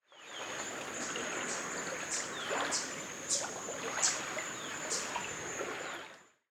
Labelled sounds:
Olive-crowned Flowerpecker (Dicaeum pectorale)
- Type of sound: flight call
- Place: near Marandan Weser, Batanta, Indonesia
- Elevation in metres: 30
- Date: 2019-08-24 08:30